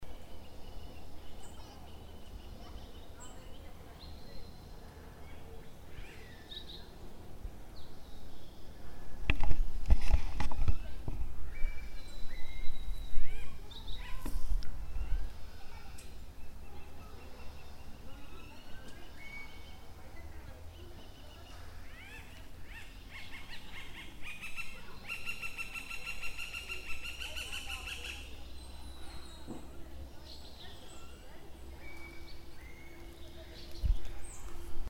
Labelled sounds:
Roadside Hawk (Rupornis magnirostris)
- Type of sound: call
- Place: Copan Ruinas, Copan, Honduras
- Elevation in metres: 700
- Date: 2014-10-12 10:00